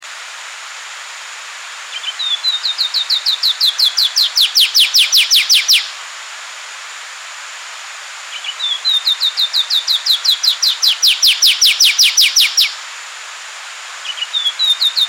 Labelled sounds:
Buff-rumped Warbler (Myiothlypis fulvicauda)
- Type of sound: song
- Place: Puntarenas, Costa Rica
- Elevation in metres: 260
- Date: 2012-08-19 09:30